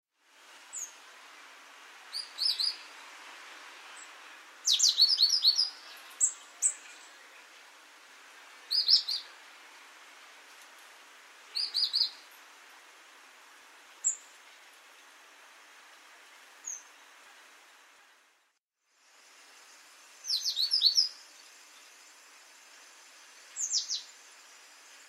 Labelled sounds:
Great Tit (Parus major)